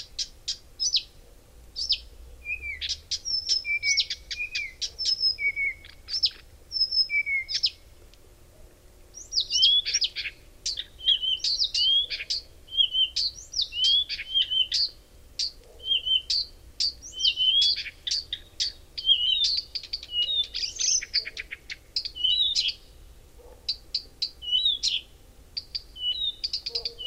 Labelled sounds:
Blyth's Reed Warbler (Acrocephalus dumetorum)